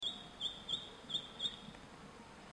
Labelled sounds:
White-throated Honeyeater (Melithreptus albogularis)
- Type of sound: call
- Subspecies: albogularis
- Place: Rum Jungle, Coomalie Shire, Northern Territory, Australia
- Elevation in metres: 90
- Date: 2017-04-15 09:00
- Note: A bird calling from forest next to a caravan park